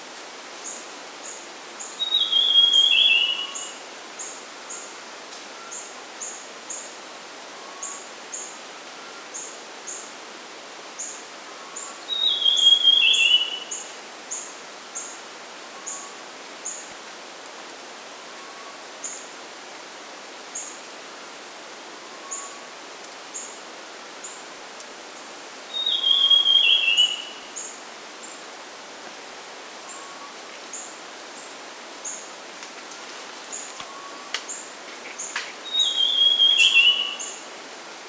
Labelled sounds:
Beautiful Sibia (Heterophasia pulchella)
- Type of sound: song
- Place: Bompu Camp Eagles Nest at 1950 m, India
- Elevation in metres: 1900
- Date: 2017-03-06 17:00
- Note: In forest above steep bamboo slope above the camp